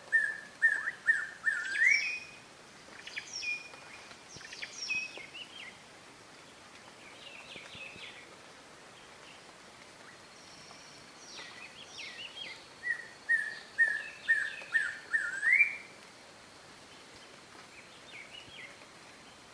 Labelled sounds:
Watkins's Antpitta (Grallaria watkinsi)
- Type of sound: song